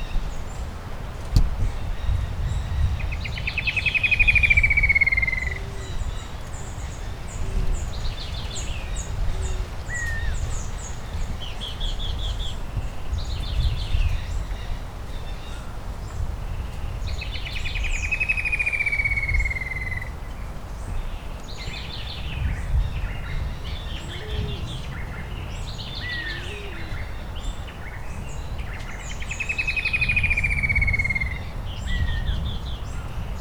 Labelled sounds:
Straight-billed Woodcreeper (Dendroplex picus)
- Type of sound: song